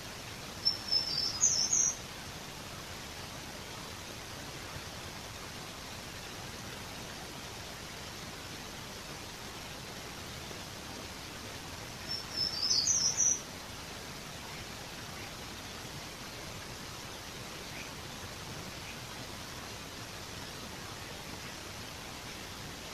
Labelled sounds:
Short-toed Treecreeper (Certhia brachydactyla)
- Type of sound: song